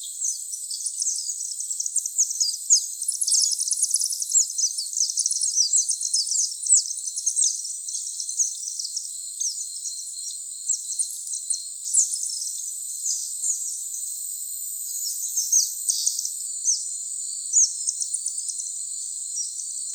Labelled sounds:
Band-rumped Swift (Chaetura spinicaudus)
- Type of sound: flight call
- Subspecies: aetherodroma
- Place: Luis Vargas Torres (Cab. en Playa de Oro) (near Playa de Oro), Eloy Alfaro, Esmeraldas, Ecuador
- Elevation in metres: 90
- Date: 2019-11-07 16:00